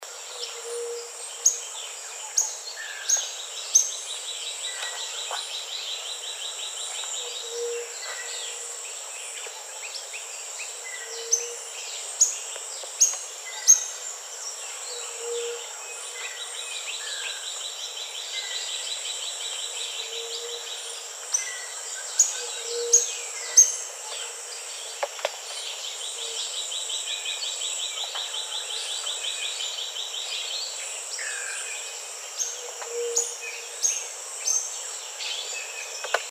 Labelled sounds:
Yellow-olive Flatbill (Tolmomyias sulphurescens)
- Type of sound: song
- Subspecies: confusus
- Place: RNA El Paujil, Serrania de las Quinchas, Santander, Colombia
- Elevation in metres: 200
- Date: 2007-06-11 05:50